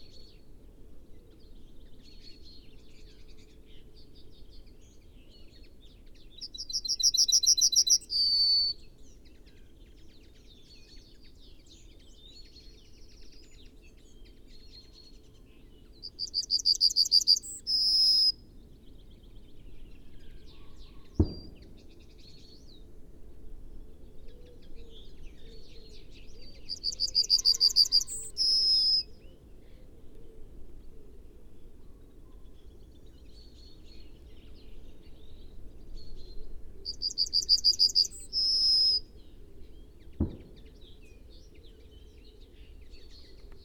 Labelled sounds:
Yellowhammer (Emberiza citrinella)
- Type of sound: song